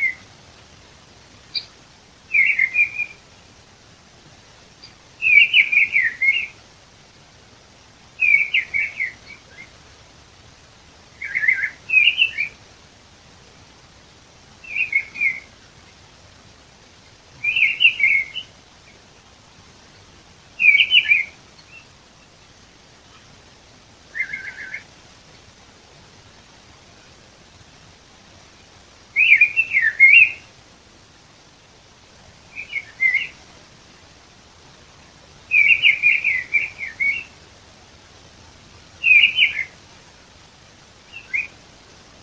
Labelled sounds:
Mistle Thrush (Turdus viscivorus)
- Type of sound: song